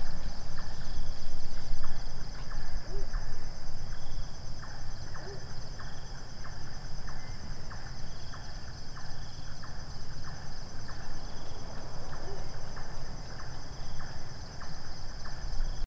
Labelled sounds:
Spotted Wood Owl (Strix seloputo)
- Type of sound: song